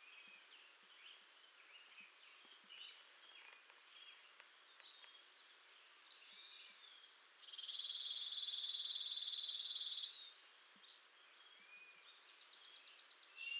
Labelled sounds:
Chipping Sparrow (Spizella passerina)
- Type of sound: song